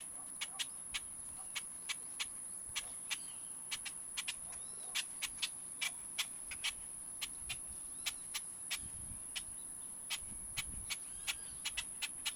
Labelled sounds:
Great-tailed Grackle (Quiscalus mexicanus)
- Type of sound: alarm call
- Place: Belmopan, Cayo District, Belize
- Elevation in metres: 70
- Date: 2022-07-10 08:30